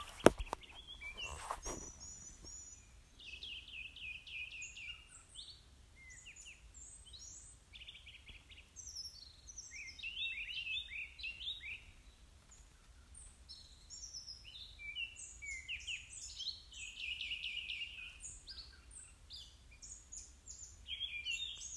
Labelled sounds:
Orange Ground Thrush (Geokichla gurneyi)
- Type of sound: song
- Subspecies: raineyi
- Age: adult
- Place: Meru, Arusha Region, Tanzania
- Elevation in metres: 2930
- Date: 2020-09-12 13:00